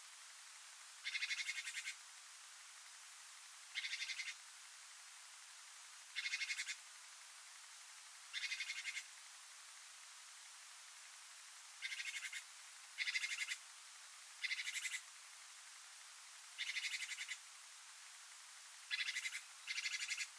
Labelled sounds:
Great Tit (Parus major)
- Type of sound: call